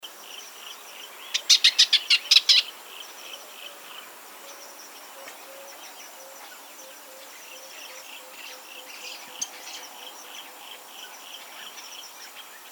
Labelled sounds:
Upcher's Warbler (Hippolais languida)
- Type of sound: song
- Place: Sagala Lodge, Tsavo West, Kenya
- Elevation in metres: 600
- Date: 2018-12-08 07:15